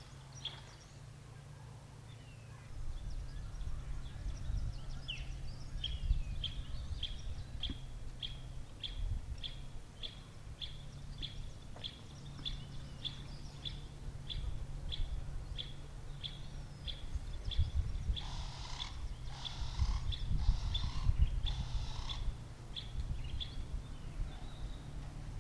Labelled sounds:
Lesser Honeyguide (Indicator minor)
- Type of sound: song